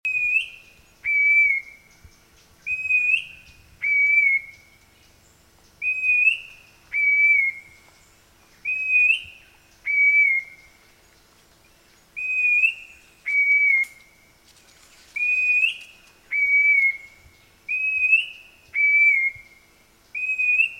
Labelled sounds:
Falcated Wren-Babbler (Ptilocichla falcata)
- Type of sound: song
- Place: Palawan, forest near Sabang, Philippines
- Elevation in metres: 120
- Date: 2010-04-22
- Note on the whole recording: Same bird as XC269354, XC269356